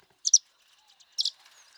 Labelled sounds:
Horned Lark (Eremophila alpestris)
- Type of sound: flight call
- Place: San Pablo Etla, San Pablo Etla, Oaxaca, Mexico
- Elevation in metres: 1700
- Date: 2021-06-06 07:30